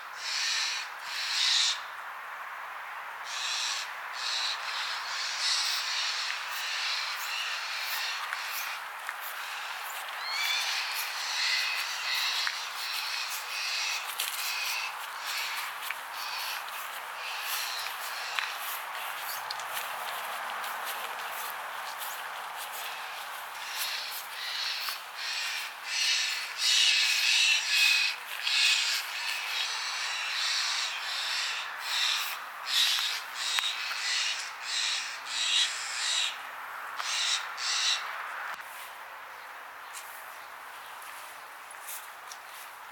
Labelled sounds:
Steller's Jay (Cyanocitta stelleri)
- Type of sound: call